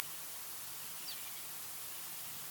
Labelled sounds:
Ortolan Bunting (Emberiza hortulana)
- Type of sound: flight call, nocturnal flight call
- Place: Kekerdom, Ubbergen, Gelderland, Netherlands
- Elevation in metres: 20
- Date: 2019-09-08 22:00